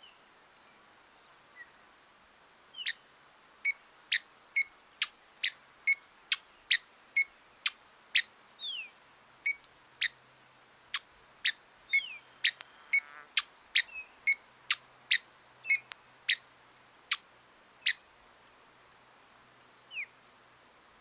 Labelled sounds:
Hooded Visorbearer (Augastes lumachella)
- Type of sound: song